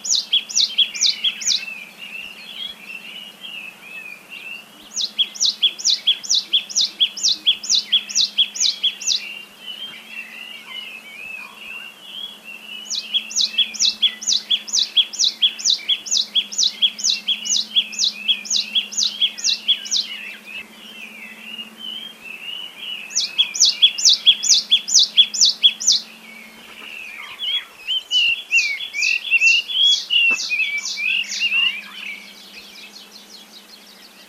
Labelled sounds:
Cinereous Tit (Parus cinereus)
- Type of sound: song